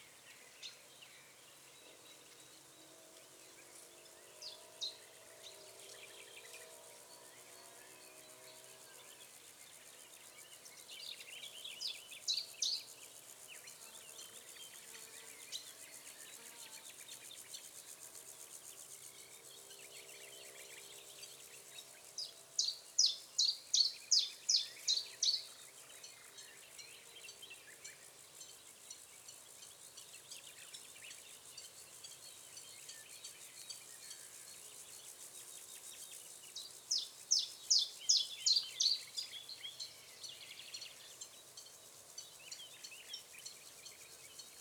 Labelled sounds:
Common Chiffchaff (Phylloscopus collybita)
- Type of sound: song